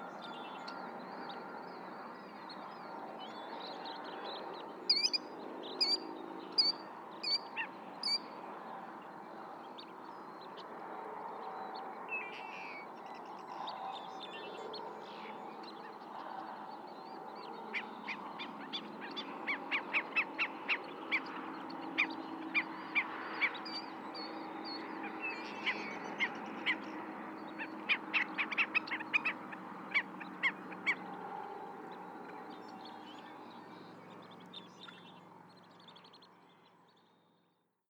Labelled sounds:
Black-necked Stilt (Himantopus mexicanus)
- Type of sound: call